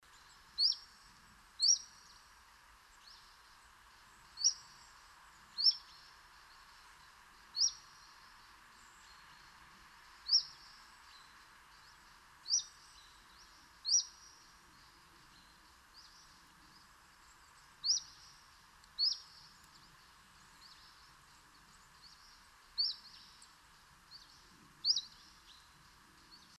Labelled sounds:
Common Chiffchaff (Phylloscopus collybita)
- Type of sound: call
- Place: Meadow Nannhofen, Oberbayern, Bayern, Germany
- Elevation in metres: 550
- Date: 2017-08-31 10:00